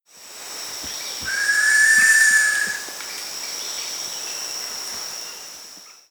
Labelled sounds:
Yellow-throated Woodpecker (Piculus flavigula)
- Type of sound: song
- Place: Kourou, piste de la Montagne Plomb, French Guiana
- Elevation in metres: 10
- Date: 2020-07-16 08:30